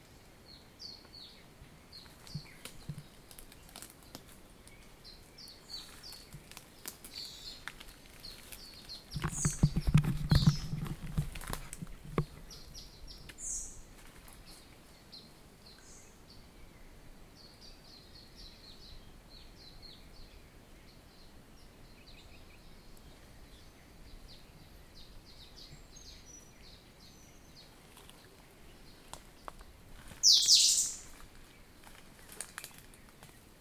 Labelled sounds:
Melanesian Thicketbird (Cincloramphus whitneyi)
- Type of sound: call